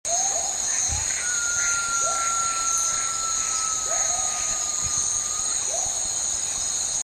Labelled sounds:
White-winged Potoo (Nyctibius leucopterus)
- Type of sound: song
- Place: Saint-Eugène, Petit Saut lake, French Guiana
- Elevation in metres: 50
- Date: 2004-10-24 23:00
- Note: sonogram in Claessens et al. 2005. First records of White-winged Potoo Nyctibius leucopterus for French Guiana. Alauda 73 (1): 61-68